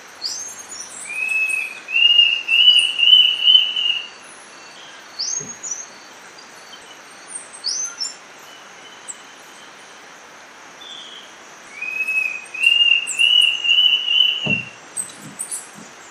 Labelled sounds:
Tufted Antshrike (Mackenziaena severa)
- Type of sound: song
- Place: Antonina, Parana Pousada Vila Flor Sede Orninthos, Brazil
- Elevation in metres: 120
- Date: 2019-04-15 17:33